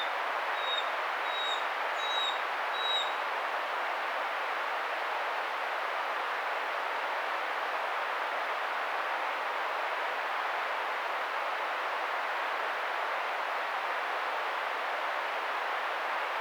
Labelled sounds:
Harris's Hawk (Parabuteo unicinctus)